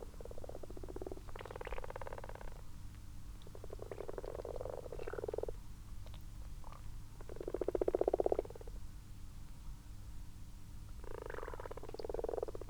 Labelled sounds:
Common Frog (Rana temporaria)
- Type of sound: advertisement call